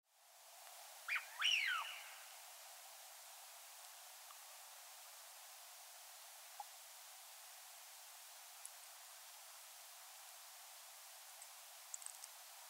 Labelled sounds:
Eurasian Wigeon (Mareca penelope)
- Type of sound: call
- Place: Lümanda vald, Saaremaa, Estonia
- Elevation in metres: 0
- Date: 2017-11-07 18:04